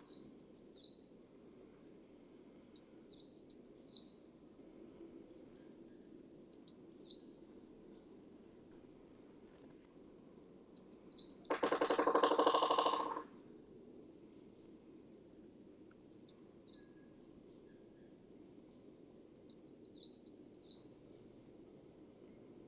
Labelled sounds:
Eurasian Three-toed Woodpecker (Picoides tridactylus)
- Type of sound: drumming